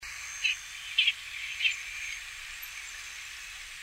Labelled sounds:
Garganey (Spatula querquedula)
- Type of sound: flight call
- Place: Salcete (near Curtorim), South Goa, Goa, India
- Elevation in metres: 10
- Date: 2017-02-09 08:00